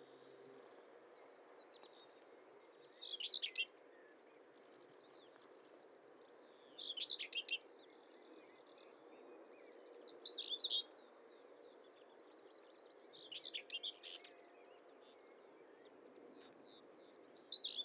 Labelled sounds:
Common Whitethroat (Curruca communis)